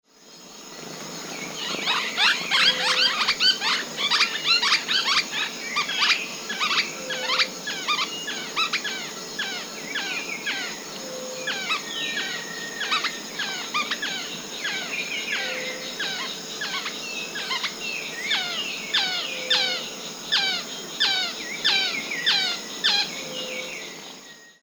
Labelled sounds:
Ochre-bellied Flycatcher (Mionectes oleagineus)
- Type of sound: call, song, chase calls, agitated songs
- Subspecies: pacificus
- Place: Esmeraldas: Trinidad, Rio Cayapas, Ecuador
- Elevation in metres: 40